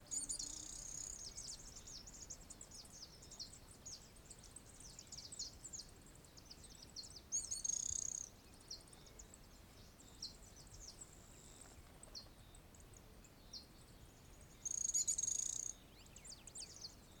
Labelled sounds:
Tufted Tit-Spinetail (Leptasthenura platensis)
- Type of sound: song
- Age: adult
- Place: Cañada de las Ovejas, Colón, Entre Ríos, Argentina
- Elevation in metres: 30
- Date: 2022-10-01 09:00